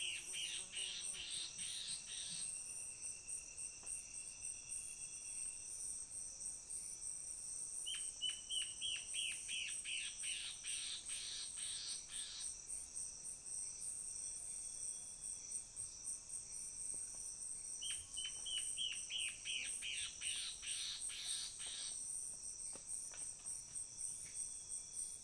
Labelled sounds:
Peruvian Warbling Antbird (Hypocnemis peruviana)
- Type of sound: song